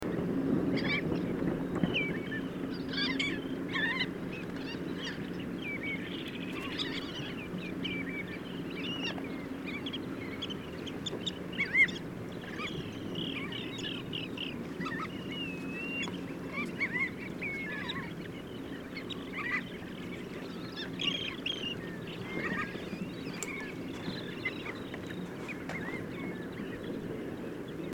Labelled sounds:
Crab-plover (Dromas ardeola)
- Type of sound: call
- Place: Barr al Hikman: Shannah area, Oman
- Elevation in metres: 0
- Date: 2010-02-05 17:30
- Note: What a bird, fantastic! Another ecording of this long-legged, heavy-billed Crablover, as my dearest Agata thought it is called -a better name?